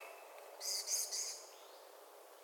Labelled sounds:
Purple-crowned Lorikeet (Parvipsitta porphyrocephala)
- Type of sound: call
- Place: Beekeeper Road, Flynn, Shire of York, Western Australia, Australia
- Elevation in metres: 300
- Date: 2023-07-11 08:30